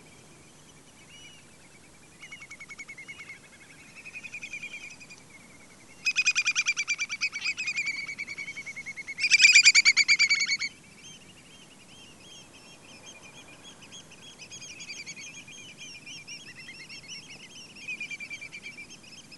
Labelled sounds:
Eurasian Whimbrel (Numenius phaeopus)
- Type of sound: nocturnal flight call